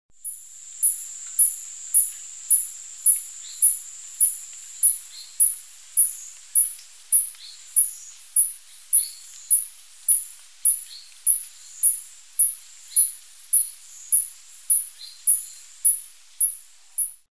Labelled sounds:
Speckled Hummingbird (Adelomyia melanogenys)
- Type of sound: song
- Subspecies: maculata
- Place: Pichincha: Tandayapa ridge 3 km SSW Tandayapa, Ecuador
- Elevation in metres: 2300